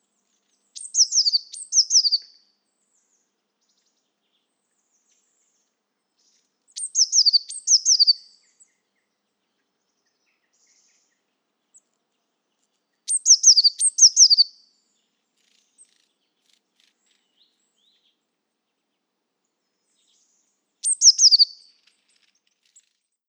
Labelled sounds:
Eurasian Blue Tit (Cyanistes caeruleus)
- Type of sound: song
- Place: Baggböle, Umeå, Västerbottens län, Sweden
- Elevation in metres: 10
- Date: 2022-02-09 09:00